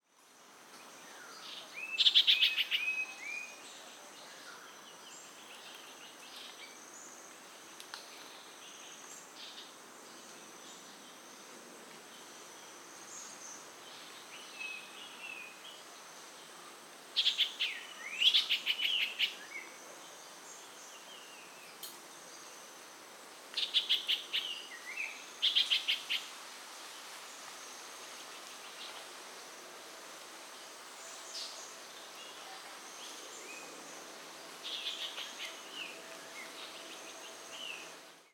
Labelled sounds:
Common Iora (Aegithina tiphia)
- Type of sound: call, subsong
- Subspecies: horizoptera
- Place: Pulau Ubin (near Singapore), Singapore
- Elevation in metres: 20
- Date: 2023-09-03 10:30